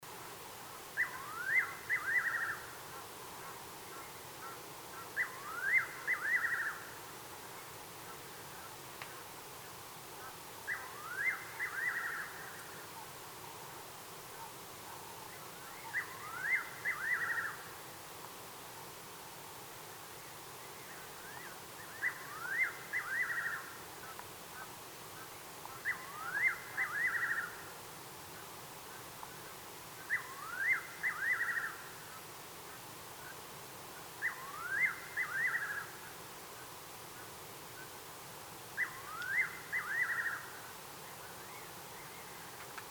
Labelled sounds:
Fiery-necked Nightjar (Caprimulgus pectoralis)
- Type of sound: song
- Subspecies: pectoralis
- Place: Kwaa ttu camp, Swartland Local Municipality, West Coast DC, Western Cape, South Africa
- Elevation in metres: 80
- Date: 2019-10-21 02:56